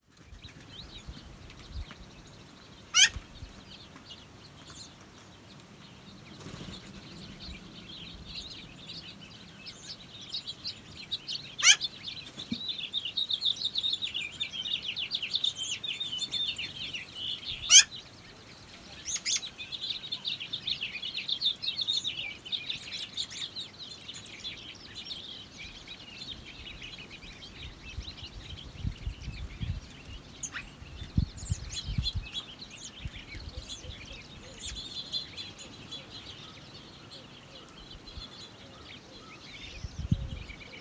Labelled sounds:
Black-billed Magpie (Pica hudsonia)
- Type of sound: call
- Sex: male
- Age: adult
- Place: Lyons, Boulder County, Colorado, United States
- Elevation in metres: 1700
- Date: 2020-04-12 09:25
- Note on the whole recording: natural vocalizations of feeding birds on the deck